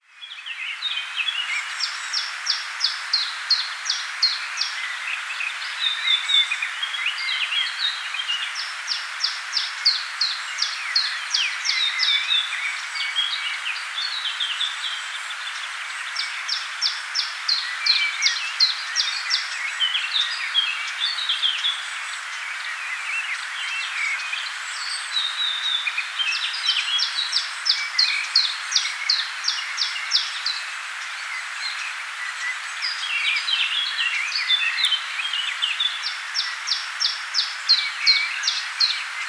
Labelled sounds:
Common Chiffchaff (Phylloscopus collybita)
- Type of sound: song
- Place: Ioannina (near Chionades), Epirus, Decentralized Administration of Epirus and Western Macedonia, Greece
- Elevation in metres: 1100
- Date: 2016-06-07 15:55